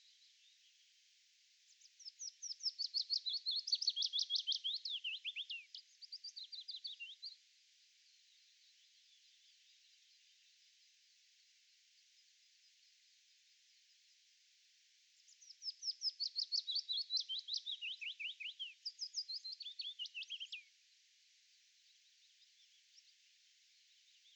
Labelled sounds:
Willow Warbler (Phylloscopus trochilus)
- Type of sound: song
- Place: Häggingfjället, Vedungsfjällen, Härjedalen, Sweden
- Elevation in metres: 950
- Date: 2019-06-17 16:30